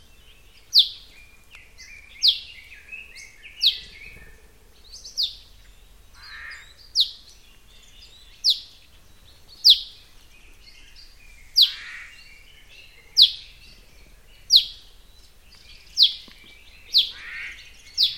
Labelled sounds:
Akiapolaau (Hemignathus wilsoni)
- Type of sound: begging call